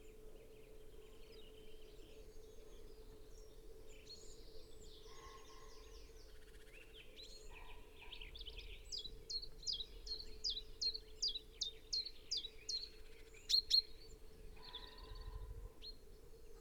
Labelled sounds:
Common Chiffchaff (Phylloscopus collybita)
- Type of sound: song